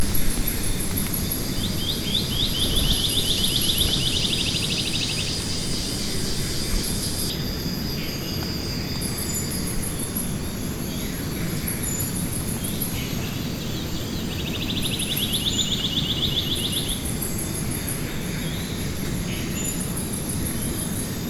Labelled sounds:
Rose-breasted Chat (Granatellus pelzelni)
- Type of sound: song
- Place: Cachuela Esperanza, Beni, BO, Bolivia
- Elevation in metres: 150
- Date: 2005-10-13 05:55
- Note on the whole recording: Certainty: 95%. Habitat: Interior of secondary forest close to Guayaramerin road. Weather: Clear, humid. Perch height: ?m. Distance to observer: ?m. Id-ed by: Voice. Sex of main vocalizer: ?. Number vocalizing: 1